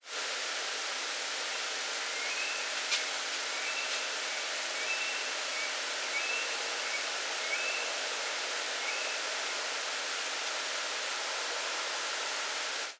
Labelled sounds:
Eurasian Stone-curlew (Burhinus oedicnemus)
- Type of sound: call
- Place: Arrondissement de Loches (near Saint-Règle), Indre-et-Loire, Centre-Val de Loire, France
- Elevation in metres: 80
- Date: 2022-08-19 01:00